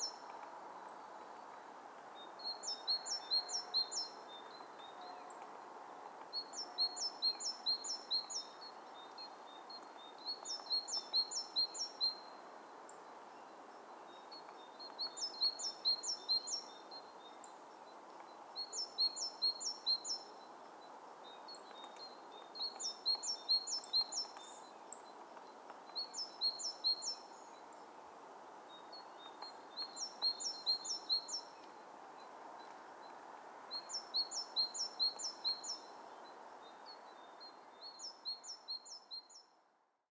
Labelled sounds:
Great Tit (Parus major)
- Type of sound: song